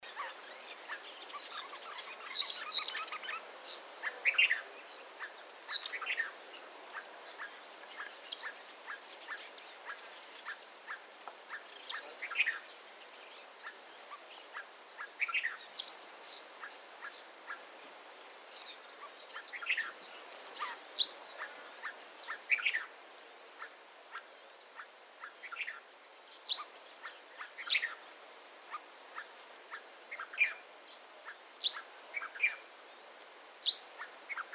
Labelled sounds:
Graceful Prinia (Prinia gracilis)
- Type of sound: call
- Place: Jazan, Saudi Arabia
- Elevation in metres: 180
- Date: 2014-01-22 13:00